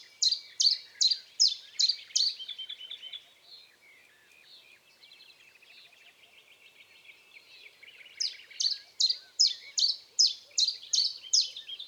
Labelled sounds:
Common Chiffchaff (Phylloscopus collybita)
- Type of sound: song